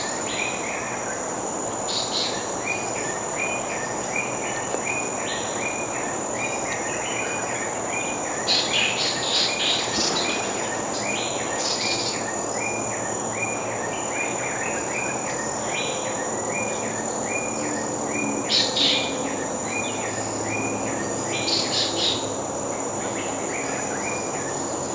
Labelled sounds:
Pin-striped Tit-Babbler (Mixornis gularis)
- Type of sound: call
- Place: Dairy Farm Nature Park, Singapore
- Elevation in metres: 70
- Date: 2018-02-10 08:40
- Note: 2 note tui-tu call are Rufous-tailed Tailorbirds. Pin-striped Tit-babblers are making the grating zhhe-zhew call